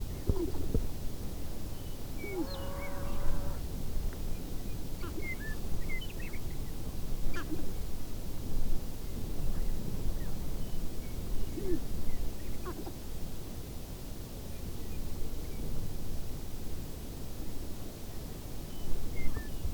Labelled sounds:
Sharp-tailed Grouse (Tympanuchus phasianellus)
- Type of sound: call, song
- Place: Whitlash, Liberty County, Montana, United States
- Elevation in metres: 1200
- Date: 2017-04-07 08:09